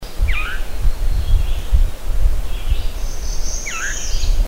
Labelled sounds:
Veery (Catharus fuscescens)
- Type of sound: call
- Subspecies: fuscescens
- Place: Cherohala Skyway, Monroe County, Tennessee, United States
- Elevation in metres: 1200
- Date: 2009-05-22